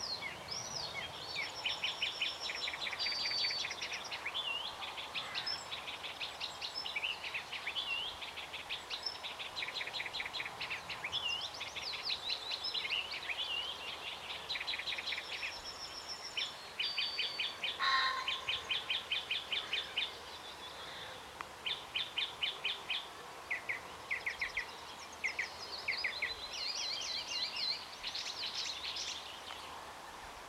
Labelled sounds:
Icterine Warbler (Hippolais icterina)
- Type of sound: song